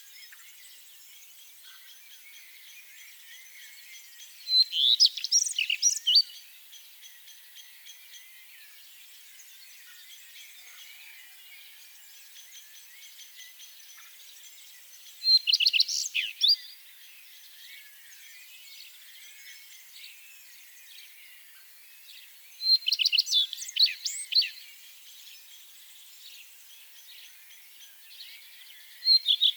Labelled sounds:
Common Redstart (Phoenicurus phoenicurus)
- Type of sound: song